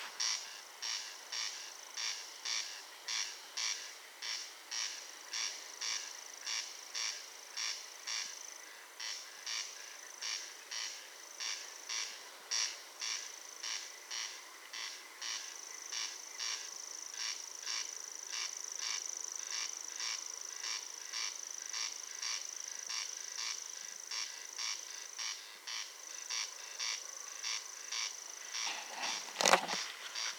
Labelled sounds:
Common Grasshopper Warbler (Locustella naevia)
- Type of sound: song
- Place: Tiercé, Maine-et-Loire, Pays de la Loire, France
- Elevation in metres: 20
- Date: 2019-05-25 02:00